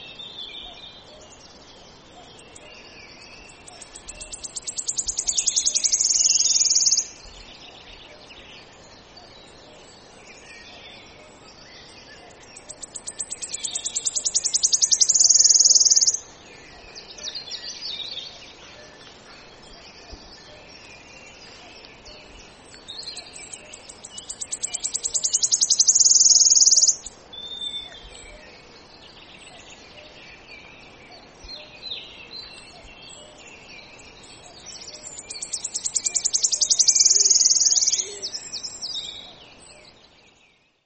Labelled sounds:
Wood Warbler (Phylloscopus sibilatrix)
- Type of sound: song